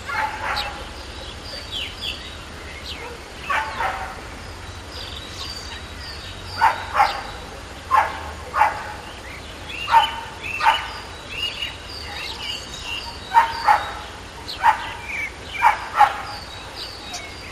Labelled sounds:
Song Thrush (Turdus philomelos)
- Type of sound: song